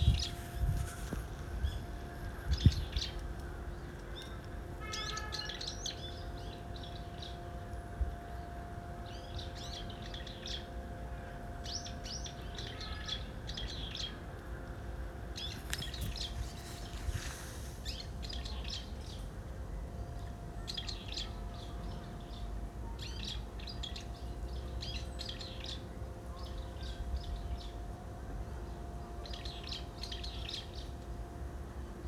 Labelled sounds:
Brown-eared Bulbul (Hypsipetes amaurotis)